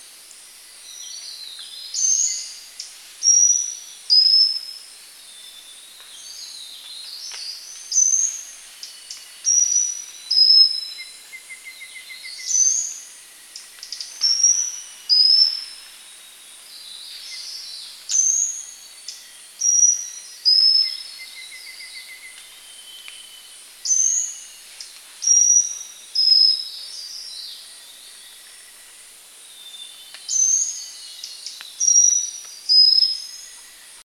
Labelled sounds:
Pygmy Cupwing (Pnoepyga pusilla)
- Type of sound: song